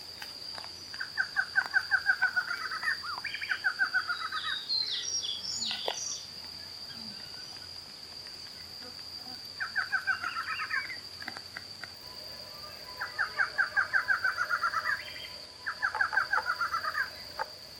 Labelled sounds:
Barred Antshrike (Thamnophilus doliatus)
- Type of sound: song
- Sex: male
- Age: adult
- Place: Taquaral de Goiás, Taquaral de Goiás, Goiás, Brazil
- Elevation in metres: 750
- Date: 2022-01-27 7:02